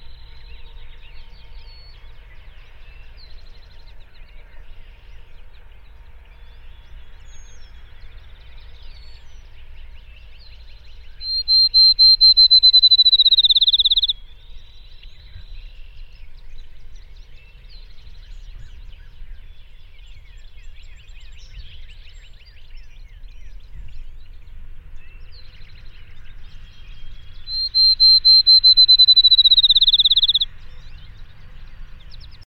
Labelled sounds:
Field Sparrow (Spizella pusilla)
- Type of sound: song